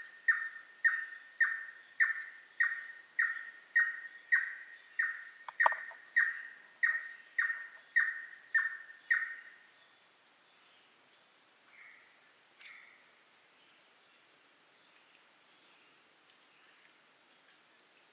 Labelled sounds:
Greater Racket-tailed Drongo (Dicrurus paradiseus)
- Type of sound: call